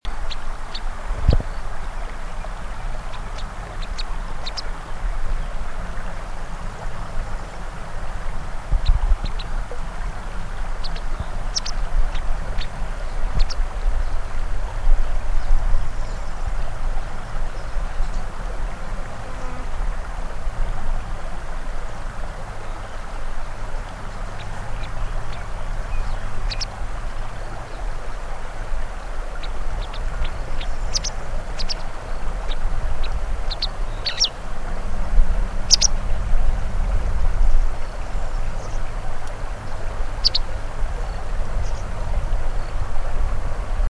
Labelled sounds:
White Wagtail (Motacilla alba)
- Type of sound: call
- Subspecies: personata
- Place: Dzhabagly village, southern Kazakhstan province, Kazakhstan
- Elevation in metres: 1100
- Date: 2008-06-03 17:01